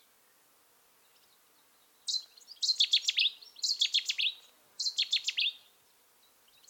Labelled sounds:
Cetti's Warbler (Cettia cetti)
- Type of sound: song
- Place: Glencaple, Dumfries and Galloway, Scotland, United Kingdom
- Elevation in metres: 20
- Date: 2023-05-20 11:30
- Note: Still a rare bird in Scotland at the time of the recording with colonisation apparently in it's early stages